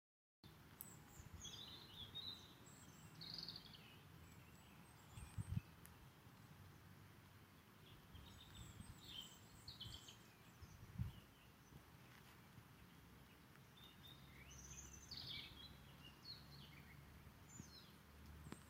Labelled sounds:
European Robin (Erithacus rubecula)
- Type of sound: song
- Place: Gubbio, Provincia di Perugia, Umbria, Italy
- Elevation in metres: 550
- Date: 2022-12-04 15:00